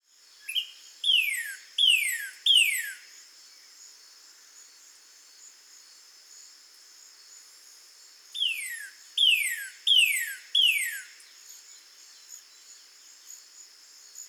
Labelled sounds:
Northern Cardinal (Cardinalis cardinalis)
- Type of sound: song, subsong
- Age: adult
- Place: Porter (near Niagara-on-the-Lake), Regional Municipality of Niagara, Ontario, Canada
- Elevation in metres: 90
- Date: 2018-08-09 06:00
- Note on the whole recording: Stereo spaced EM172s. Tree in backyard